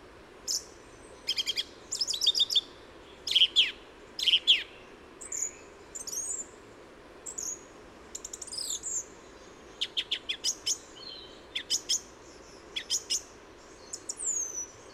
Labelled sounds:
Song Thrush (Turdus philomelos)
- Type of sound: Song at dusk